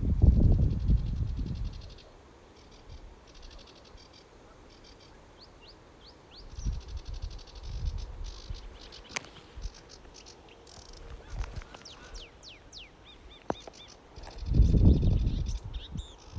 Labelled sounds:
Marsh Warbler (Acrocephalus palustris)
- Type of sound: song